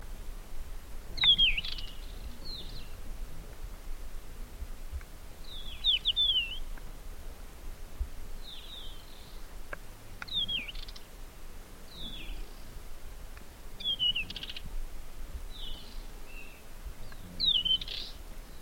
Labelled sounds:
Desert Wheatear (Oenanthe deserti)
- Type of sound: song
- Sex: male
- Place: Sevrei, Umnugovi, Mongolia
- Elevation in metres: 1300
- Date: 2016-06-01 06:00